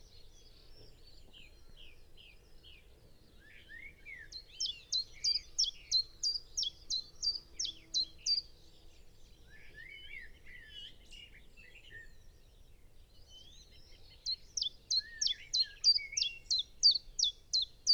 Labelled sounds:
Common Chiffchaff (Phylloscopus collybita)
- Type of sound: song